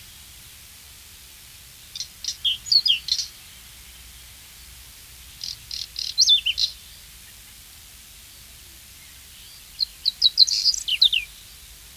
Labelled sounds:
Whinchat (Saxicola rubetra)
- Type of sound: song